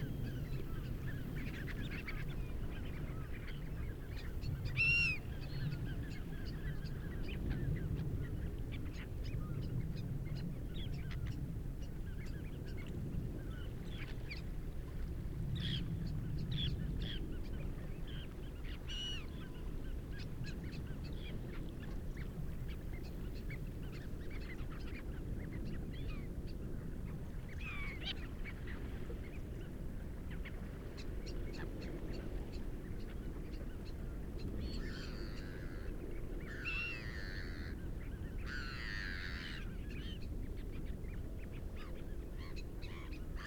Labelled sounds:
Black-headed Gull (Chroicocephalus ridibundus)